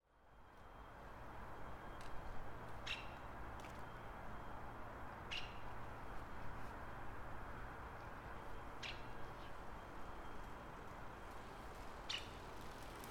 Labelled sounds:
Syrian Woodpecker (Dendrocopos syriacus)
- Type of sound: call
- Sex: male
- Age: adult
- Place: Obere Stadt, Frankfurt/Oder, Brandenburg, Germany
- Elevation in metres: 50
- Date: 2022-12-02 08:45
- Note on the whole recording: 4th for Germany if accepted. filters used: fade-in, fade-out